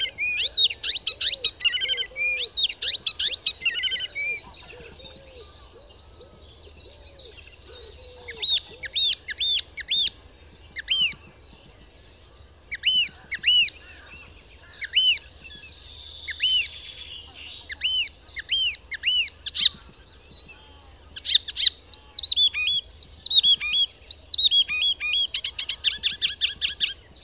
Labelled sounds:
Icterine Warbler (Hippolais icterina)
- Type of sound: song